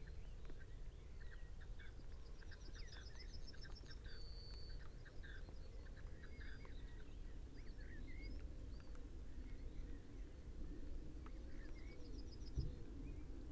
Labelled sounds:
Red-legged Partridge (Alectoris rufa)
- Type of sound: call